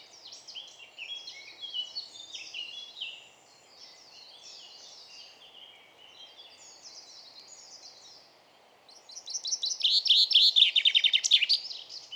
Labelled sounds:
Common Chaffinch (Fringilla coelebs)
- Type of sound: song